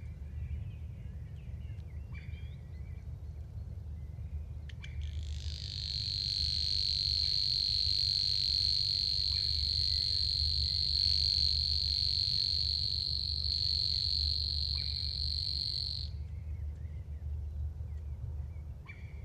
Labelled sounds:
Savi's Warbler (Locustella luscinioides)
- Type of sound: song